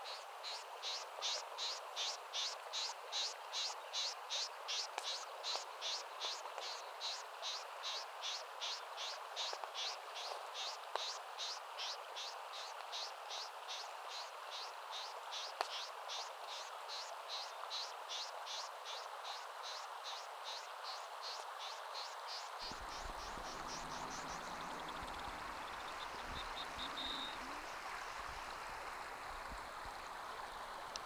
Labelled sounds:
Pin-tailed Snipe (Gallinago stenura)
- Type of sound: song